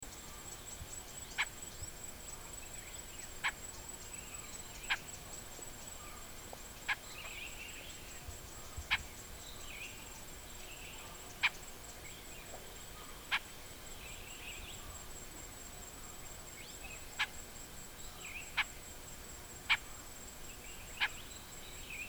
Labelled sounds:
Siberian Rubythroat (Calliope calliope)
- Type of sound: call
- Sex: male
- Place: Prey Srorng Community Forest, Oddar Meanchey Province, Cambodia
- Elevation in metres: 60
- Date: 2010-11-18 07:00
- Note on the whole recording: I was surprised to find this species in an extensive open area of long grass - during the day these areas become completely dry and the only time they are damp is at dawn